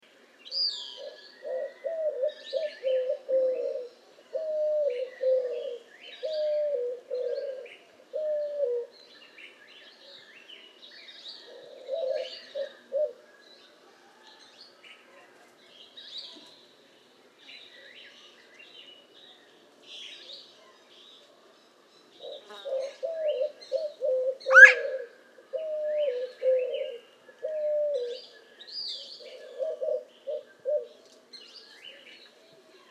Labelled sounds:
White-winged Dove (Zenaida asiatica)
- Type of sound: song
- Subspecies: mearnsi
- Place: Arroyo La Aduana, Álamos, Sonora, Mexico
- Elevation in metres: 500
- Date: 2019-07-23 10:49
- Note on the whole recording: interval shortened around 0:55; more than one bird